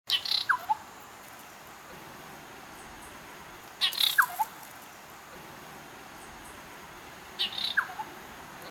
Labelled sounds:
Black-bellied Wren (Pheugopedius fasciatoventris)
- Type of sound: alarm call, call
- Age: adult
- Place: Talauta, El Peñón, Cundinamarca, Colombia
- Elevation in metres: 1000
- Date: 2018-08-25 10:00